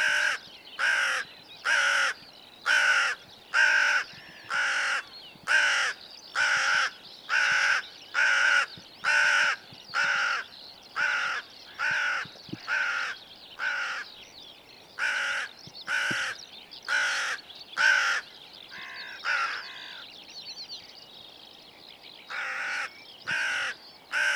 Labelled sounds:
Hooded Crow (Corvus cornix)
- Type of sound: alarm call